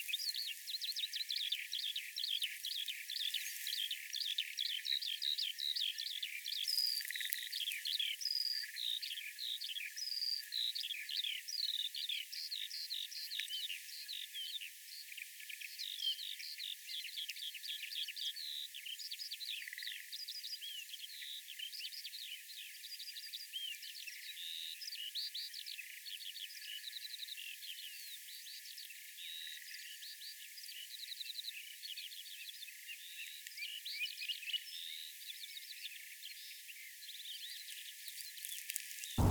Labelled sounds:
Eurasian Skylark (Alauda arvensis)
- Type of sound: song